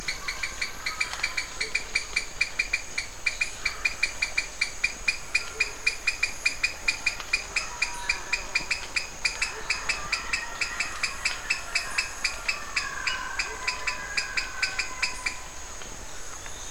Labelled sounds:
Helmeted Pygmy Tyrant (Lophotriccus galeatus)
- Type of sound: call
- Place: Lower Rio Caura area, Bolivar, Venezuela
- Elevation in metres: 50
- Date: 1997-03-25 16:30
- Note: ID certainty 100%. (Archiv. tape 57 side B track 50 seq. B)